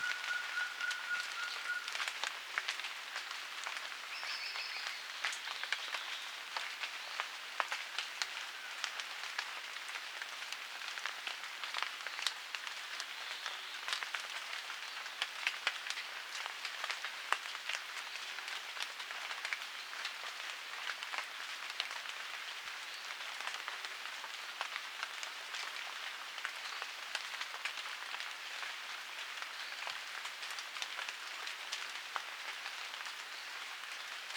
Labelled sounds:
Schwartz's Antthrush (Chamaeza turdina)
- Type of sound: song